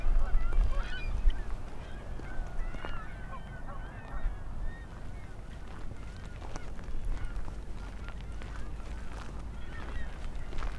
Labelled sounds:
California Gull (Larus californicus)
- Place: Lee Kay Ponds (near Salt Lake City), Salt Lake County, Utah, United States
- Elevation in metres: 1300
- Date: 2021-05-08 12:00